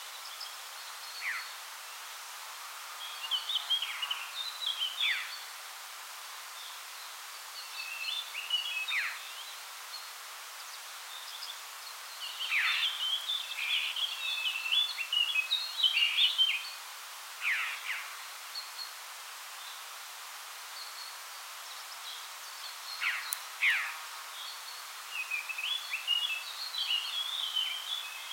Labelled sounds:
Red-billed Chough (Pyrrhocorax pyrrhocorax)
- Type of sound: call
- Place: Castellane, Alpes-de-Haute-Provence, Provence-Alpes-Côte d'Azur, France
- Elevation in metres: 1400
- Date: 2019-07-03 06:00